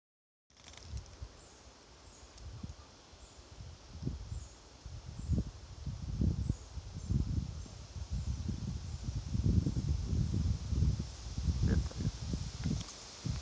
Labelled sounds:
Spotted Flycatcher (Muscicapa striata)
- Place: Petrova gora, Croatia
- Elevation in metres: 360
- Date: 2016-06-17 12:00
- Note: This same vocalisation was heard on numerous places throughout the Petrova gora area during the first half of June. Habitat - mostly European beech forest with occasional sessile oak and hornbeam elements. The sound mostly came from mid- to canopy- height and would move to a "safe distance" when approached - thus no visual ID. The recording is interfered by moderate wind, as stated in Croatian in the end of the recording